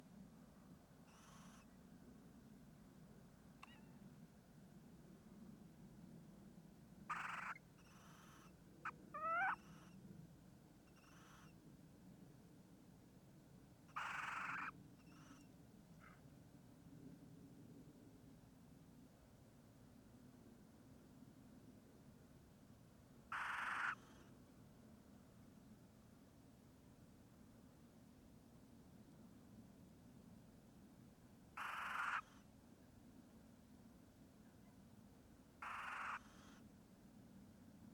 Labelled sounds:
Little Owl (Athene noctua)
- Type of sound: call
- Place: Bernissart, Hainaut, Wallonie, Belgium
- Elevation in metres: 20
- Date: 2018-04-06 20:00
- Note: Call on nest. EM172 + H5N